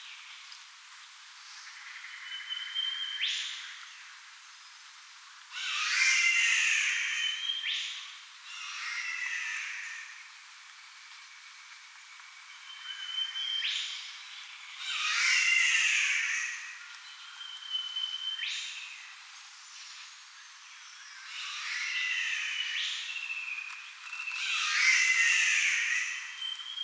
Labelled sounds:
Green Catbird (Ailuroedus crassirostris)